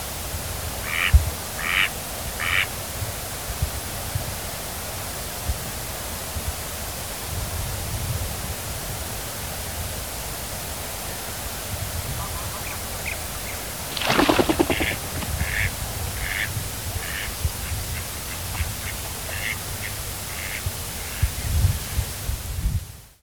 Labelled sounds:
Mallard (Anas platyrhynchos)
- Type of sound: call